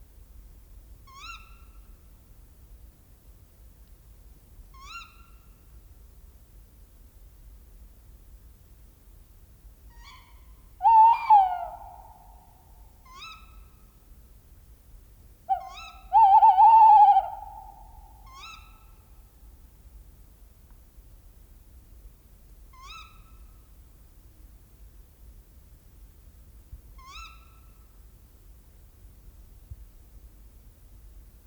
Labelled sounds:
Tawny Owl (Strix aluco)